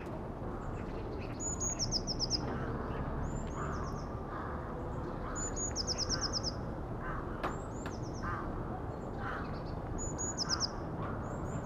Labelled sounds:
Eurasian Blue Tit (Cyanistes caeruleus)
- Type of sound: song
- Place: L'vivs'ka city council (near L'viv), Lviv Oblast, Ukraine
- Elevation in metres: 340
- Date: 2024-01-21 12:30